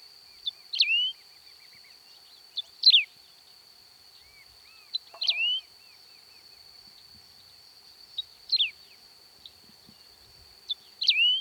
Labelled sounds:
Wedge-tailed Grass Finch (Emberizoides herbicola)
- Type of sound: song